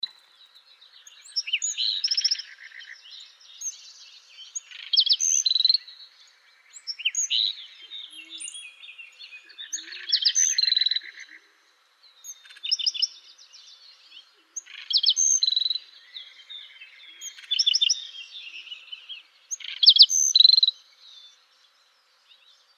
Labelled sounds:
Black-throated Sparrow (Amphispiza bilineata)
- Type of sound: song
- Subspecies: deserticola
- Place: Portal, Arizona, United States
- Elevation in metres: 1400
- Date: 2015-05-13 07:31
- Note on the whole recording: singing from the top of a mesquite